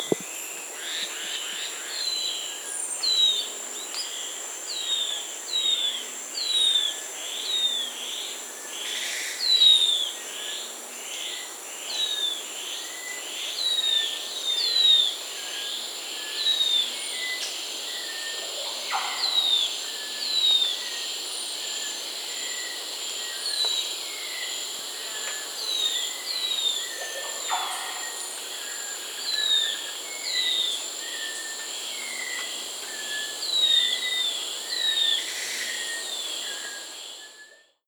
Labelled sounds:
White-plumed Antbird (Pithys albifrons)
- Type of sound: song
- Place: Reserva Natural La Isla Escondida, Orito, Putumayo, Colombia
- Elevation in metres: 850
- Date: 2018-12-30 09:00
- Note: At an antswarm, same inds. as XC449193